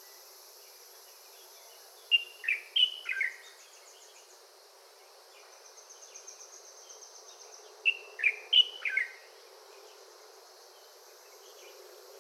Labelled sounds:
Light-vented Bulbul (Pycnonotus sinensis)
- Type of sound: song